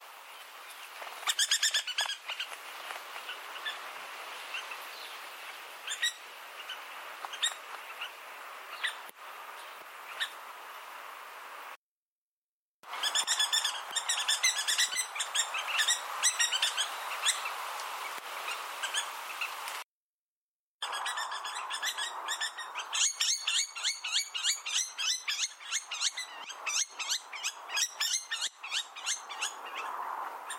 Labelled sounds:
Olive Woodpecker (Dendropicos griseocephalus)
- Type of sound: alarm call
- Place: Port Elizabeth, Port Elizabeth, Eastern Cape, South Africa
- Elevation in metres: 220
- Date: 2016-06-20 14:30
- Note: Three separate recordings of a pair of Olive Woodpeckers reacting to playback in a forest